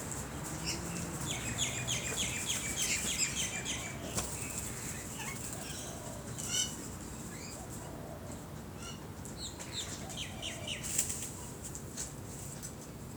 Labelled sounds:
Common Myna (Acridotheres tristis)
- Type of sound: song